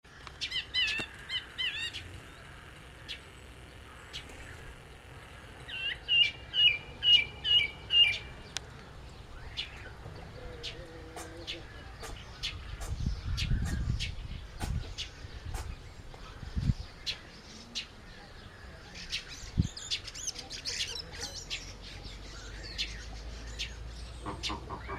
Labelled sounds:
Song Thrush (Turdus philomelos)
- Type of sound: song
- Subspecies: philomelos
- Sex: male
- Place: Toky, Pidvolochys'kyi district, Ternopil's'ka oblast, Ukraine
- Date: 2014-06-01